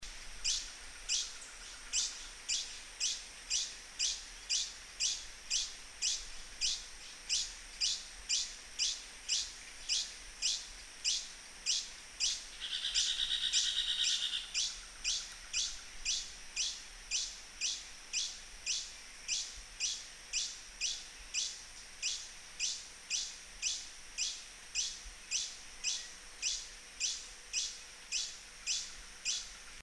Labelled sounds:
Long-billed Hermit (Phaethornis longirostris)
- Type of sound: song
- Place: Chan Chich lodge, Belize
- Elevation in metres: 140
- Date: 2019-03-04 09:30